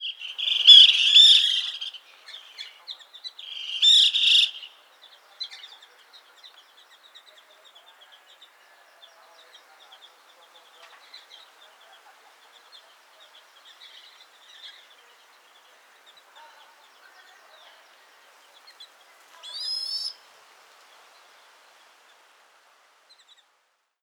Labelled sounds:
White-throated Laughingthrush (Pterorhinus albogularis)
- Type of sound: call, song
- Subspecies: albogularis
- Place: Tarkeghyang (near Helambu), Bagmati, Central Region, Nepal
- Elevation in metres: 2700
- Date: 2023-04-01 13:24